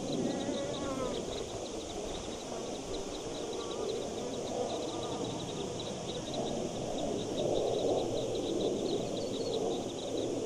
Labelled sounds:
Red Crossbill (Loxia curvirostra)